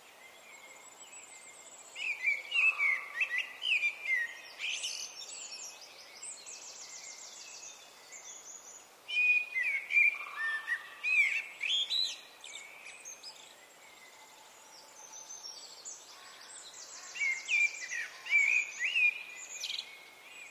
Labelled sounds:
Common Blackbird (Turdus merula)
- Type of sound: song